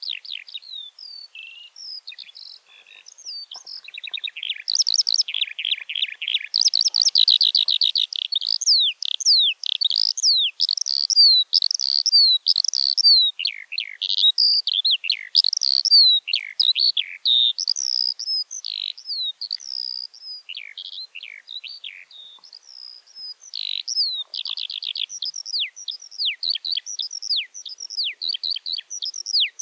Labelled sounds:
Eurasian Skylark (Alauda arvensis)
- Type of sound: song
- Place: Birkenfeld (near Idar-Oberstein), Rheinland-Pfalz, Germany
- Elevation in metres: 300
- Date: 1996-05-19 07:36